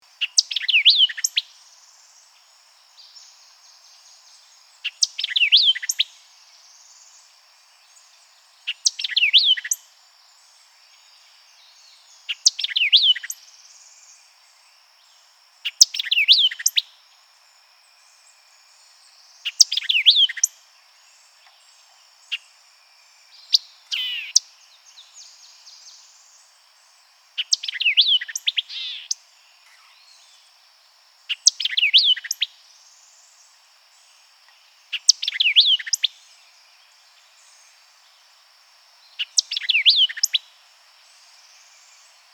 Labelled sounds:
White-eyed Vireo (Vireo griseus)
- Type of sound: song
- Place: Jack's Bay, White River NWR, Arkansas Co., Arkansas, United States
- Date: 2009-04-27 09:00